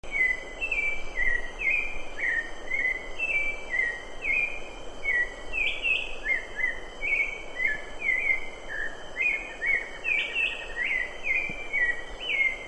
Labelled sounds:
Cocoa Thrush (Turdus fumigatus)
- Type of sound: song
- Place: Cristalino Jungle Lodge, MT, Brazil
- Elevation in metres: 260
- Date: 2011-09-28 08:51
- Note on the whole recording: Extended cut of bird in igapo grove near not far from the Rio Cristalino, along the Taboca trail